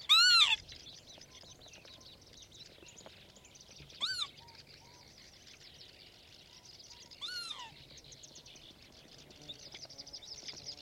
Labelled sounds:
Northern Lapwing (Vanellus vanellus)